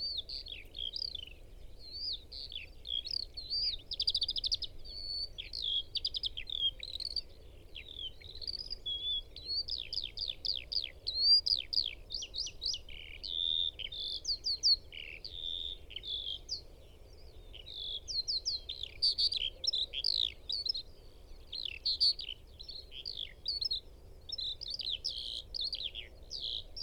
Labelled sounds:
Eurasian Skylark (Alauda arvensis)